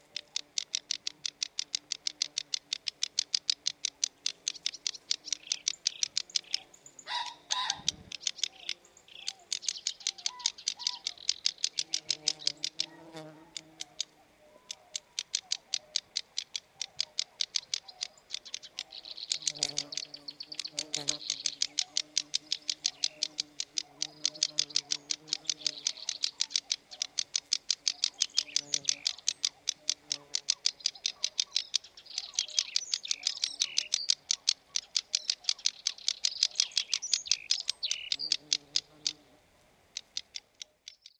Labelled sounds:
Black-browed Reed Warbler (Acrocephalus bistrigiceps)
- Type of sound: alarm call